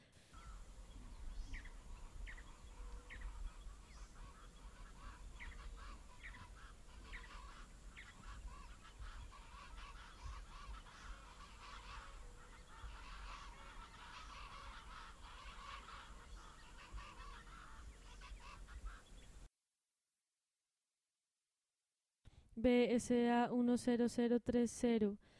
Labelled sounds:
Chestnut-winged Chachalaca (Ortalis garrula)
- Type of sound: song
- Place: Córdoba, Bolívar, Colombia
- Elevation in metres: 120
- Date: 1996-08-16